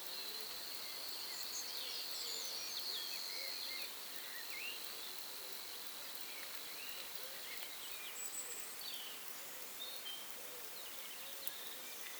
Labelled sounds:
Savi's Warbler (Locustella luscinioides)